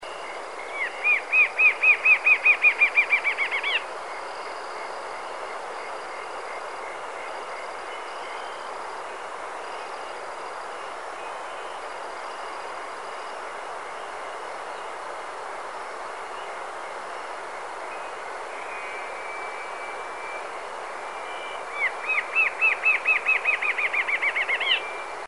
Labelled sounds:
Rufous-capped Antshrike (Thamnophilus ruficapillus)
- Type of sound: song
- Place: Entre Rios, Paraiso del Tordo, Tarija, Bolivia
- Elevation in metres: 1150
- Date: 2005-02-22 18:55